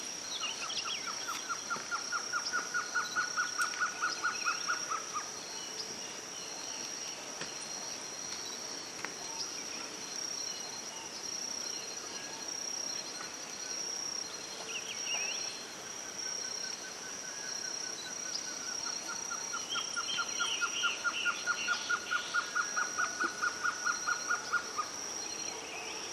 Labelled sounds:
Blue-crowned Trogon (Trogon curucui)
- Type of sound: song
- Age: adult
- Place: Linha C-30, Canutama, AM, Brazil
- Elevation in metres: 90
- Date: 2023-08-06 6:56
- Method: in the hand